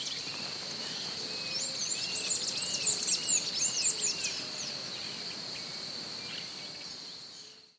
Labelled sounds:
Burnished-buff Tanager (Stilpnia cayana)
- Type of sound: call, song
- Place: Parque Nacional de Ilha Grande, São Jorge do Patrocínio, Paraná., Brazil
- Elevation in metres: 380
- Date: 2020-10-04 09:00